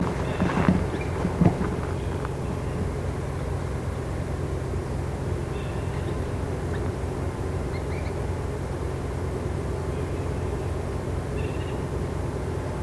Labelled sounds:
White-breasted Nuthatch (Sitta carolinensis)
- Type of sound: call
- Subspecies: tenuissima
- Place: Troy Meadows Campground, Tulare County, California, United States
- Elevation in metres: 2400
- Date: 2016-09-18 08:50
- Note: Marginal recording uploaded to document the subspecies. Recorded at a popular campground with a lot of human noise. Habitat: open forest dominated by lodgepole pine. A large meadow with a creek is about 200 m to the west. Equipment: Sony PCM-M10, Sennheiser ME62, and a Telinga 22 inch parabola. Edits: cropped